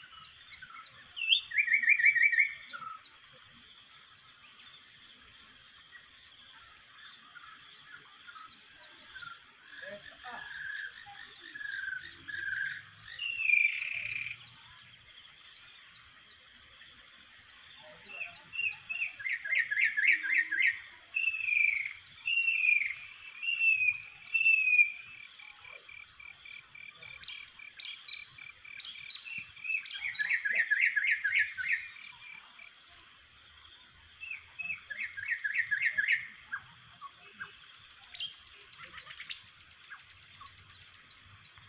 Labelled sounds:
Rüppell's Robin-Chat (Cossypha semirufa)
- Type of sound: imitation